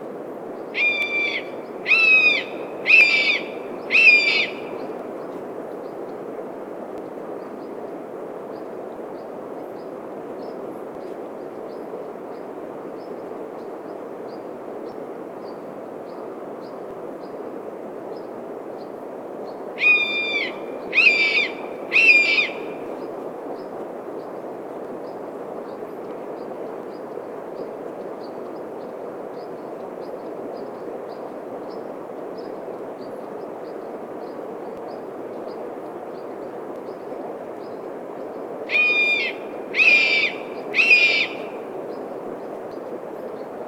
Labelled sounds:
Northern Goshawk (Accipiter gentilis)
- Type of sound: call